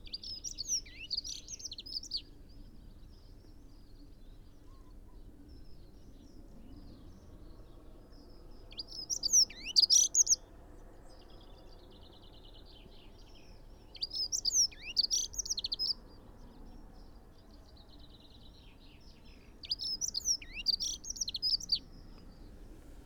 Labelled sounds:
Dunnock (Prunella modularis)
- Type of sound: song